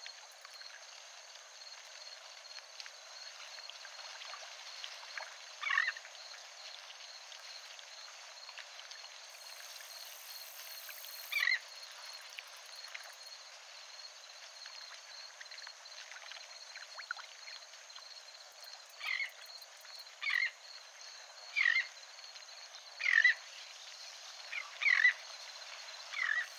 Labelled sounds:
Royal Tern (Thalasseus maximus)
- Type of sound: flight call